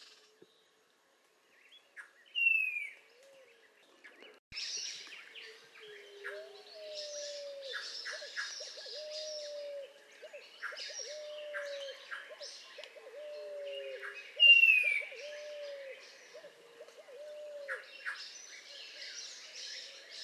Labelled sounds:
Rufous-backed Thrush (Turdus rufopalliatus)
- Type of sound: alarm call